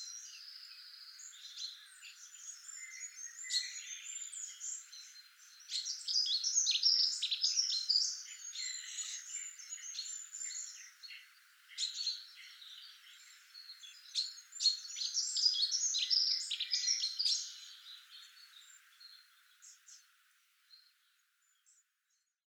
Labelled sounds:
Dunnock (Prunella modularis)
- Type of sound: song